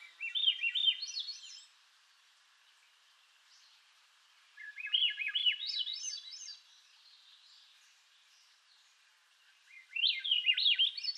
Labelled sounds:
Swainson's Thrush (Catharus ustulatus)
- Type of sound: song